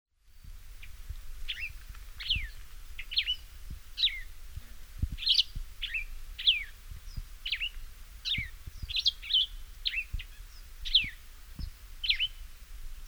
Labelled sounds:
Grey Vireo (Vireo vicinior)
- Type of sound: song
- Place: Alamo Canyon, Organ Pipe Cactus National Monument (near Ajo), Pima County, Arizona, United States
- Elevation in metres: 750
- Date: 2018-10-28 11:10